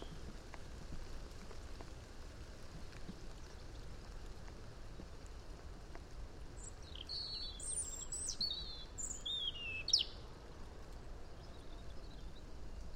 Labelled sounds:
European Robin (Erithacus rubecula)